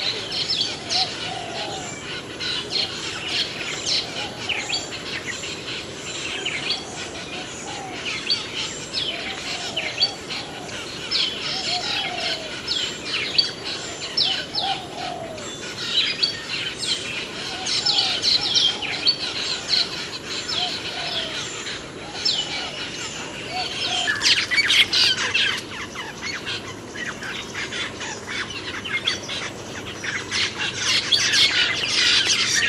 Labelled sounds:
Asian Glossy Starling (Aplonis panayensis)
- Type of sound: call